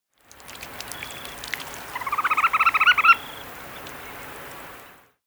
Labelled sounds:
Willet (Tringa semipalmata)
- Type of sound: call
- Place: Tijuana Slough NWR, trail from south end of 5th street, Imperial Beach, California, United States
- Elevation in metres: 0
- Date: 2021-03-17 09:43
- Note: one of a pair called